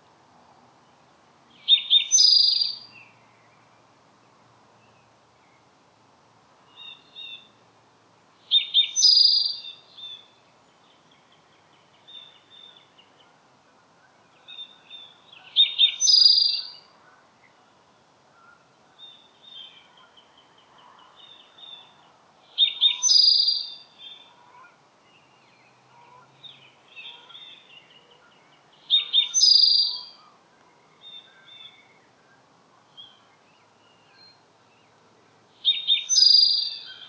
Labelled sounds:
Eastern Towhee (Pipilo erythrophthalmus)
- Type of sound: song